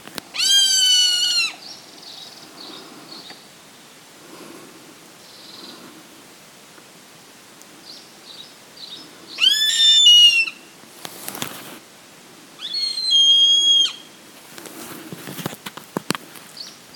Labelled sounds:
White-throated Hawk (Buteo albigula)
- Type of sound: alarm call
- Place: PN La Campana, Chile
- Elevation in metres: 800
- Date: 2019-10-02 10:30
- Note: A la grabación se edito por los disparos de la camara. El Parque Nacional la campana se compone de bosque esclerófilo. Encontré a esta pareja posados en dos arboles. Cuando el macho me vio comenzó con una vocalización de alerta mas o menos grave, y al acercarme para tomar unas fotos... su vocalización cambió a una mas aguda, y levantó el vuelo contra mi persona. Adultos, Macho y Hembra